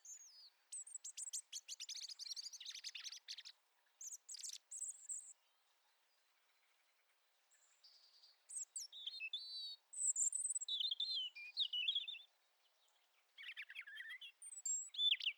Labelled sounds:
European Robin (Erithacus rubecula)